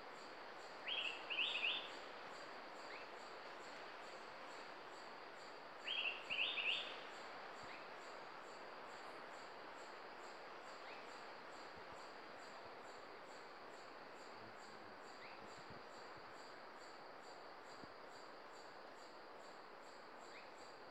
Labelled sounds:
Araripe Manakin (Antilophia bokermanni)
- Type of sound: song